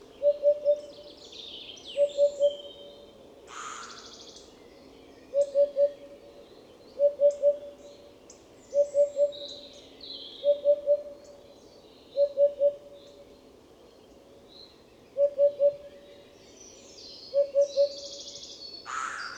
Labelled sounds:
Eurasian Hoopoe (Upupa epops)
- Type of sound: call, raspy call, song
- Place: Fontainebleau, Seine-et-Marne, Île-de-France, France
- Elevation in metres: 130
- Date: 2020-05-18 06:00